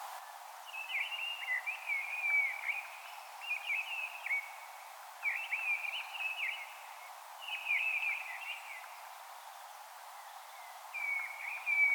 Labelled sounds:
Mistle Thrush (Turdus viscivorus)
- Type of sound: song
- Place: Siebentischwald, Augsburg, Bavarian Swabia, Bavaria -rewe.tassi 1, Germany
- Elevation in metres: 500
- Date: 2016-03-15 09:30
- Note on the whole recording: in mixed forest -- sound was trapped -- .. Loxia curvirostra: flight call &song-[at end]